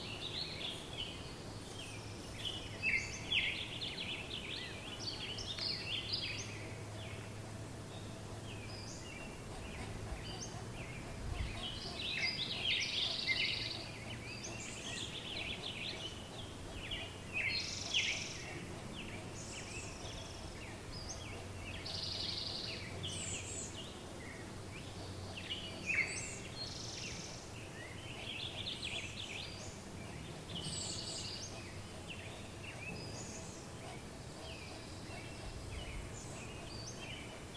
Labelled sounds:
Black-headed Grosbeak (Pheucticus melanocephalus)